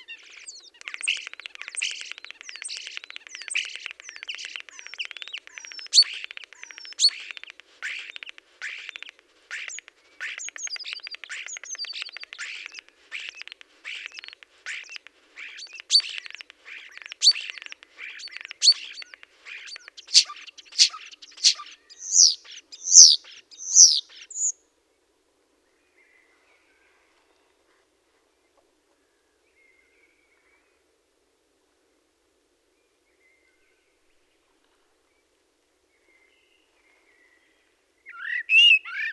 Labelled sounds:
Common Starling (Sturnus vulgaris)
- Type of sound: song